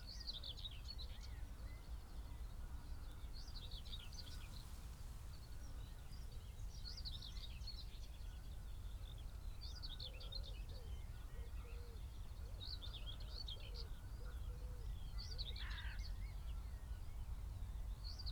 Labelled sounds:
Common Whitethroat (Curruca communis)
- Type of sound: song